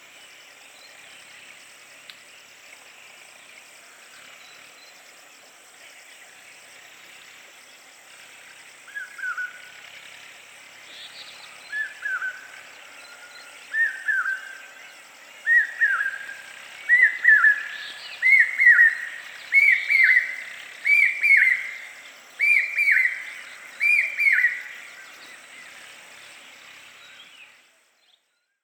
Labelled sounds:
Common Hawk-Cuckoo (Hierococcyx varius)
- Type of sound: song